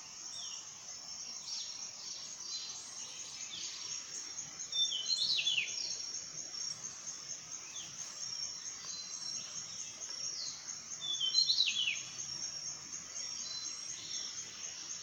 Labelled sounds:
Rufous-breasted Wren (Pheugopedius rutilus)
- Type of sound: song